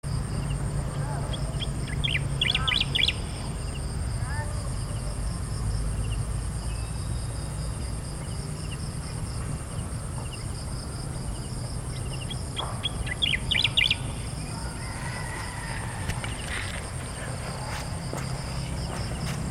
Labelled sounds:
Striated Grassbird (Megalurus palustris)
- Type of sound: call
- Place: Puerto Galera, Oriental Mindoro, MIMAROPA, Philippines
- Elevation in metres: 340
- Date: 2016-10-20 08:00